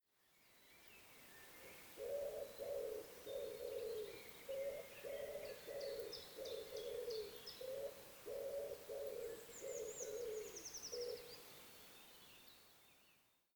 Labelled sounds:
Common Wood Pigeon (Columba palumbus)
- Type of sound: song
- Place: Gmina Dubeninki (near Czarnowo Średnie), gołdapski, Warmińsko-Mazurskie, Poland
- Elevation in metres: 190
- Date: 2020-04-30 05:30
- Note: Mixed temperate forest. Autonomous recorder